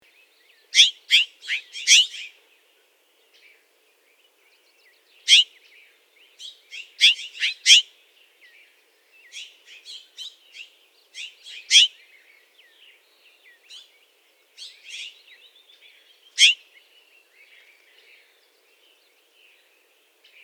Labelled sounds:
Mexican Jay (Aphelocoma wollweberi)
- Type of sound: call
- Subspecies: arizonae
- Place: Cave Creek, Cochise Co., Arizona, United States
- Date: 2009-05-23 05:30